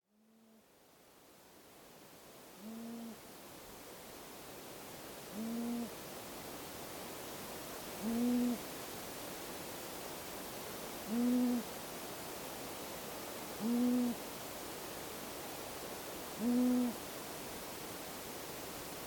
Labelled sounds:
Long-eared Owl (Asio otus)
- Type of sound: song
- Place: Great Britain (near Little Haywood), Staffordshire, England, United Kingdom
- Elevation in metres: 70
- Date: 2022-03-06 03:00